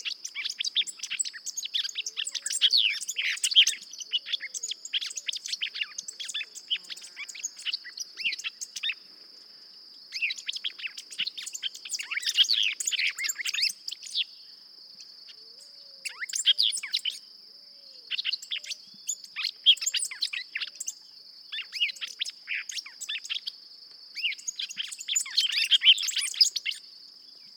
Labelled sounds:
Green-chinned Euphonia (Euphonia chalybea)
- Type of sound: song